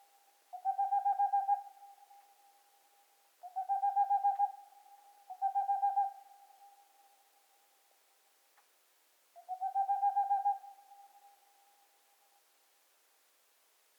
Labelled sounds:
Boreal Owl (Aegolius funereus)
- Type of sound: song